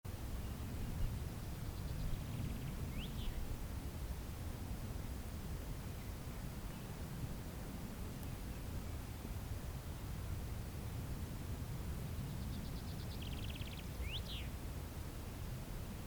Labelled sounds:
Tree Pipit (Anthus trivialis)
- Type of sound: song
- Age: adult
- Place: Lörrach (near Fröhnd), Freiburg, Baden-Württemberg, Germany
- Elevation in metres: 950
- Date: 2021-05-14 11:52
- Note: recording device: Sony PCM-A10 no filtering